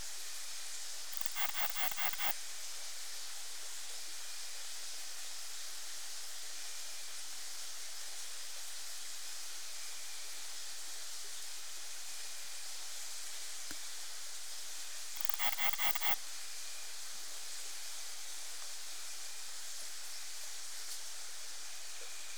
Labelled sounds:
Akarnanika Greek Bush-cricket (Parnassiana nigromarginata)
- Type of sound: calling song